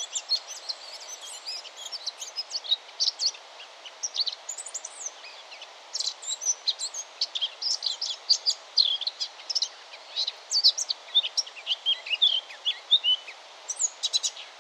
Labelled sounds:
Eurasian Blackcap (Sylvia atricapilla)
- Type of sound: song